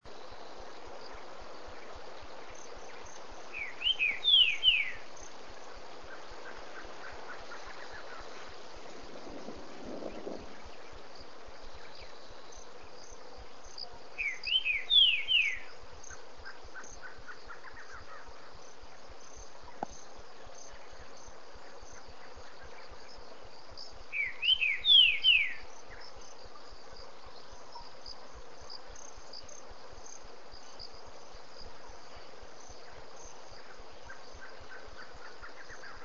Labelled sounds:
Green-winged Saltator (Saltator similis)
- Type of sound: song
- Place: Parque Nacional do Catimbau, Buíque, Brazil
- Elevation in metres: 500
- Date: 2008-05-16 08:00